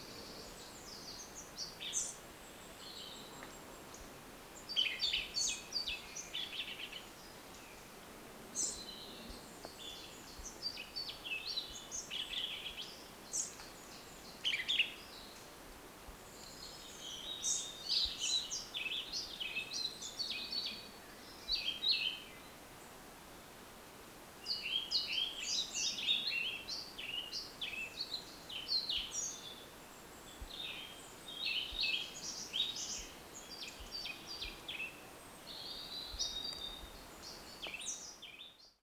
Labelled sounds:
Atlas Pied Flycatcher (Ficedula speculigera)